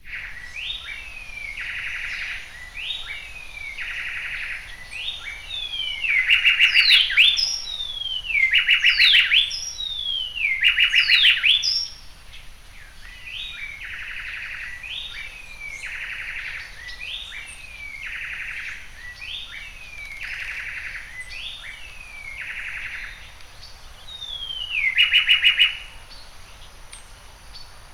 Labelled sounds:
Coraya Wren (Pheugopedius coraya)
- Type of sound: song
- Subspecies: griseipectus
- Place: Archidona area, Napo, Ecuador
- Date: 2006-02-19 14:00
- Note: ID certainty 100%. (Archiv. tape 193 side B track 14 seq. A)